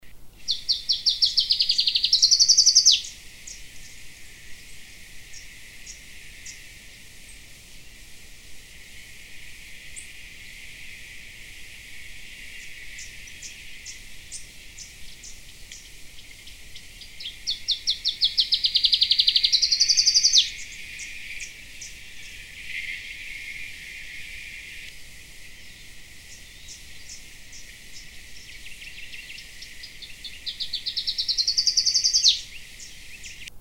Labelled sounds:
Black-crested Warbler (Myiothlypis nigrocristata)
- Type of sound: song
- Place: Ex Hacienda El Pensil, Tenjo, Cundinamarca, Colombia
- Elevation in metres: 2675
- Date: 2000-04-13 17:36